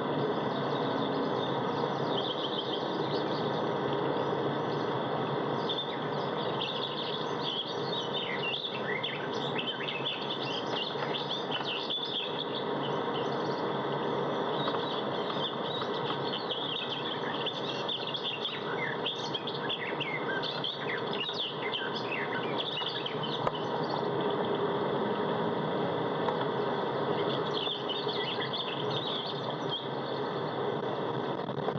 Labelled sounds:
Garden Warbler (Sylvia borin)
- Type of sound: song